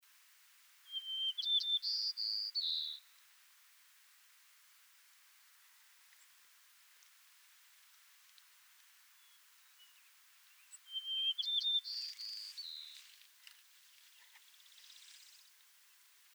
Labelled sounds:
White-crowned Sparrow (Zonotrichia leucophrys)
- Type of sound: song
- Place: Jasper National Park, Division No. 15, Alberta, Canada
- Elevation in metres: 2100
- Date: 2014-06-11 08:55